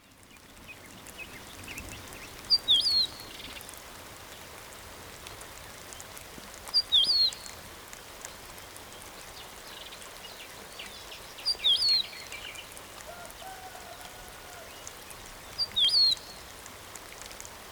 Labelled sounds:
Rufous-naped Lark (Mirafra africana)
- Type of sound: song
- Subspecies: tropicalis
- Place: Busiro, Wakiso district, Uganda
- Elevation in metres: 1200
- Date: 2013-09-22 08:00
- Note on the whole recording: Recorded under light rain; ssp. tropicalis?